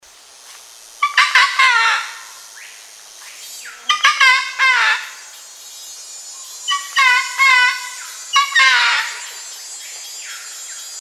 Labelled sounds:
Red-throated Caracara (Ibycter americanus)
- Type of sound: canto
- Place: Zona Rural, Parecis-RO, Rondônia, Brazil
- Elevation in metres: 325
- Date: 2013-11-29
- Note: remarks:3 indivíduos em copa; perch-height:10-12m; habitat:Transição (amaz./cerr.); recorder:Sony; microphone:Sennheiser ME-066; volume setting:automático; weather:Ensolarado